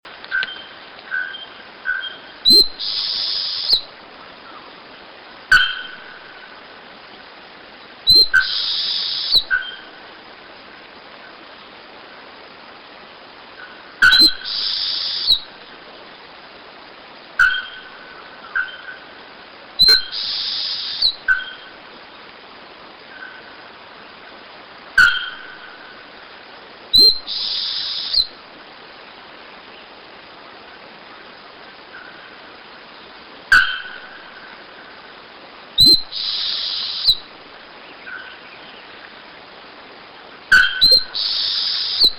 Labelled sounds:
Ochre-rumped Antbird (Drymophila ochropyga)
- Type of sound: song
- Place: Jundiá, Parque Nacional da Serra do Itajaí, Apiúna, Santa Catarina, Brazil
- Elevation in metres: 600
- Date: 2007-10-10